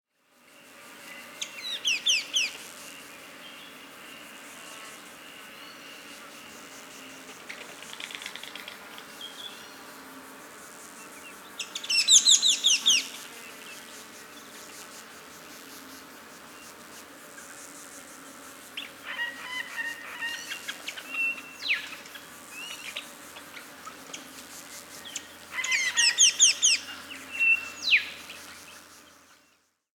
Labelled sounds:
Strong-billed Honeyeater (Melithreptus validirostris)
- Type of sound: call, song
- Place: Lune River, Huon Valley Council, Tasmania, Australia
- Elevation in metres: 50
- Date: 2020-11-19 08:00